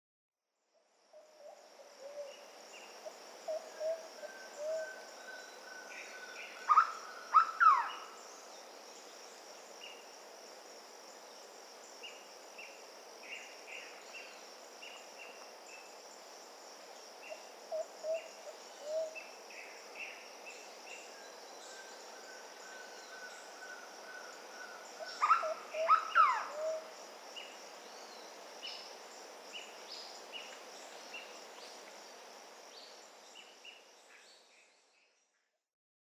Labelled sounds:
Hooded Berryeater (Carpornis cucullata)
- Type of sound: song
- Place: Paraibuna, São Paulo, Brazil
- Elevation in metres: 800
- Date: 2013-07-19 09:00